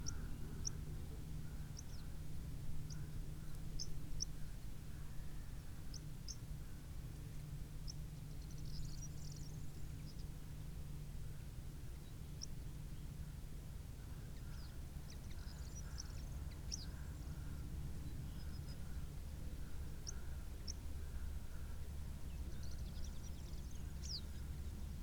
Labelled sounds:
Corn Bunting (Emberiza calandra)
- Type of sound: call
- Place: Ryedale District (near West Lutton), North Yorkshire, England, United Kingdom
- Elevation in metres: 120
- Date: 2014-07-21